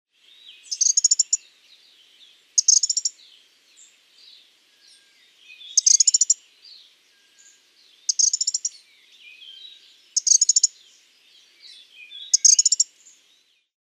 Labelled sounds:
African Dusky Flycatcher (Muscicapa adusta)
- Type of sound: call
- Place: Kirstenbosch Botanical Garden, Cape Town, Western Cape, South Africa
- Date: 2017-10-02 08:00